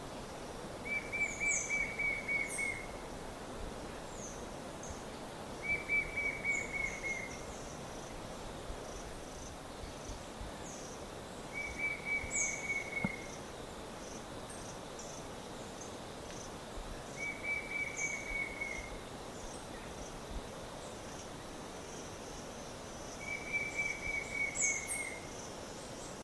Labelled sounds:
White-shouldered Fire-eye (Pyriglena leucoptera)
- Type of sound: song
- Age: adult
- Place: São Bento do Sul, Santa Catarina, Brazil
- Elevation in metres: 550
- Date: 2020-04-04 11:00
- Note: APA RIO VERMELHO HUMBOLDT